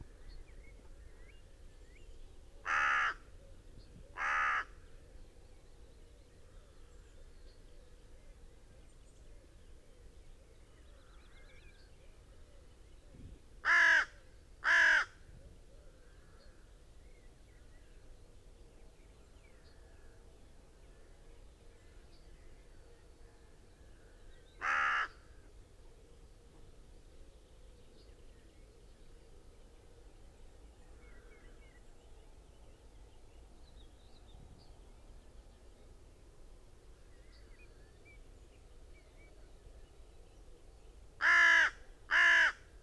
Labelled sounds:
Carrion Crow (Corvus corone)
- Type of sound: call
- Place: Ryedale District (near Helperthorpe), North Yorkshire, England, United Kingdom
- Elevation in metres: 90
- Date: 2014-06-09 06:39
- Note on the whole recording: Crow call ... not filtered ... parabolic